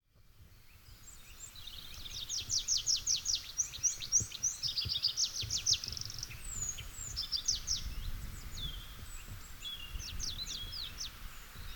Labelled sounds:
Tree Pipit (Anthus trivialis)
- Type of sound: song
- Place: Arrondissement d'Orléans (near Traînou), Loiret, Centre-Val de Loire, France
- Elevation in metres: 130
- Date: 2024-04-02 09:00